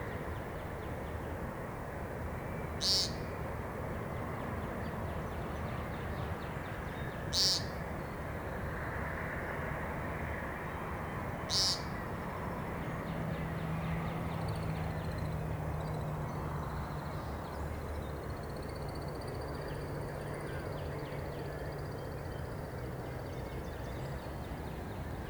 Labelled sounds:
American Woodcock (Scolopax minor)
- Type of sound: call